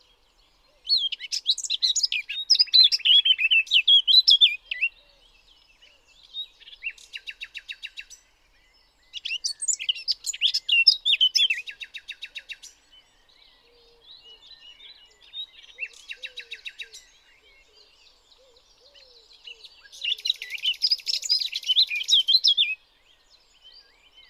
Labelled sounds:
Eurasian Blackcap (Sylvia atricapilla)
- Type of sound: song
- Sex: male
- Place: Couffé, Loire-Atlantique, Pays de la Loire, France
- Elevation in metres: 40
- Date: 2018-04-29 07:49